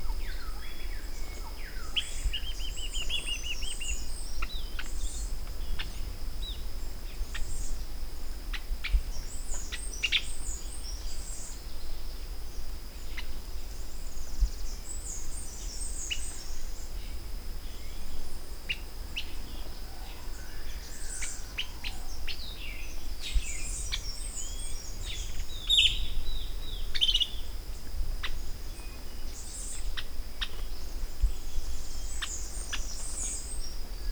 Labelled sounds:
Western Fire-eye (Pyriglena maura)
- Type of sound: call
- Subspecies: pacifica
- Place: Distrito Metropolitano de Quito, Pichincha, Parroquia Nanegalito, Nueva Granada, Hacienda Los Yumbos, Ecuador
- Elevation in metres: 1600
- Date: 2023-10-01 08:52